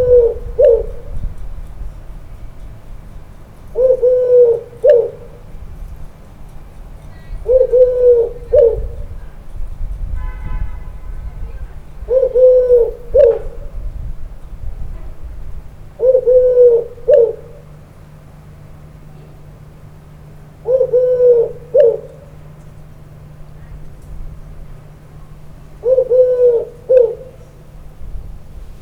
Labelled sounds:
Eurasian Collared Dove (Streptopelia decaocto)
- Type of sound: call